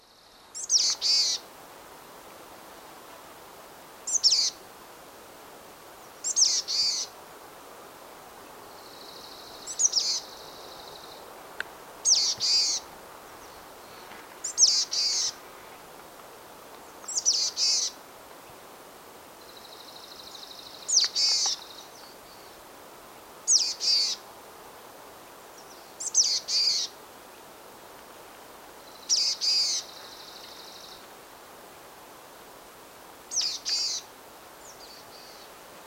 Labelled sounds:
Boreal Chickadee (Poecile hudsonicus)
- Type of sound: call
- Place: Siyeh Pass Trail GNP, Glacier County, Montana, United States
- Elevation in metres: 1900
- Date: 2017-07-09 12:09